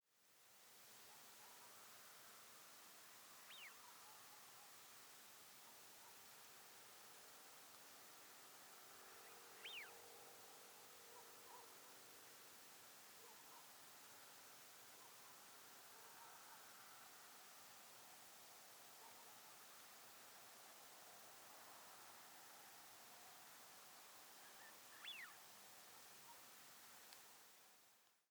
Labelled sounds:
Eurasian Wigeon (Mareca penelope)
- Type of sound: nocturnal flight call
- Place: Stepnoy, Sozak, South Kazakhstan Province, Kazakhstan
- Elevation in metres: 260
- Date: 2022-03-24 23:40